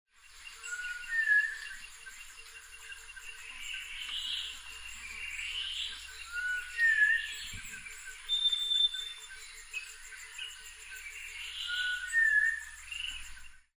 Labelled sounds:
White-tailed Alethe (Alethe diademata)
- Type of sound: song
- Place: Abrafo Forest, Ghana
- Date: 2022-03-24 08:00